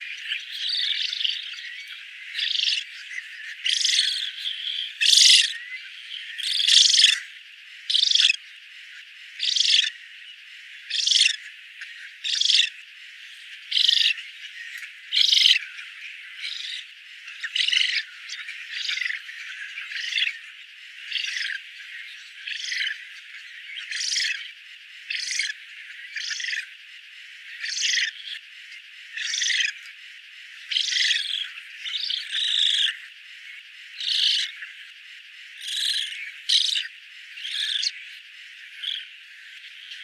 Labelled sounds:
Eurasian Spoonbill (Platalea leucorodia)
- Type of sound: begging call
- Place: Comuna Maliuc, Județul Tulcea, Romania
- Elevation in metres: 0
- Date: 2014-05-07 16:00